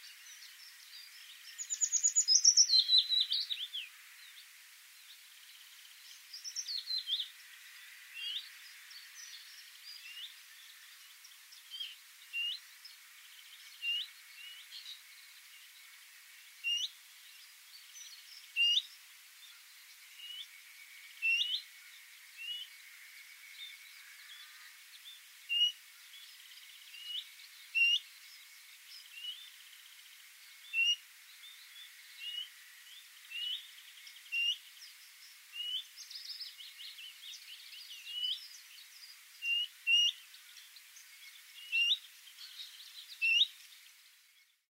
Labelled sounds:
Willow Warbler (Phylloscopus trochilus)